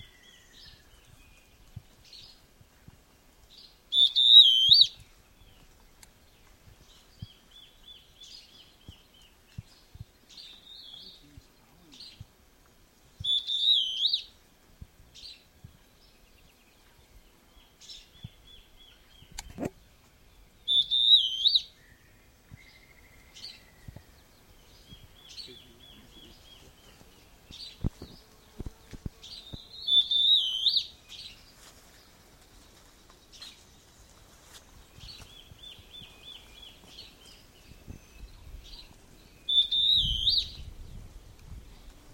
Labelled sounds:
Stripe-backed Antbird (Myrmorchilus strigilatus)
- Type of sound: song